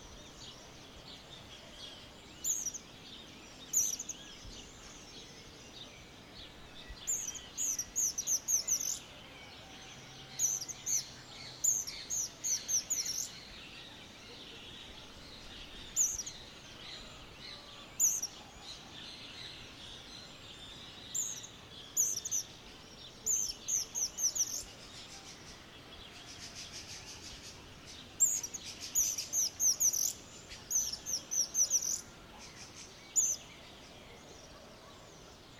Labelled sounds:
Variegated Flycatcher (Empidonomus varius)
- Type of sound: song